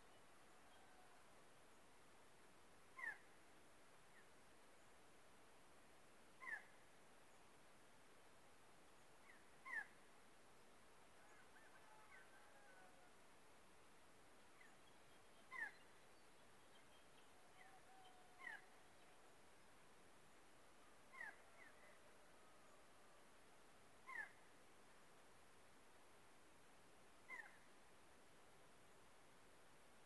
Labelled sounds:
Barred Forest Falcon (Micrastur ruficollis)
- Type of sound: call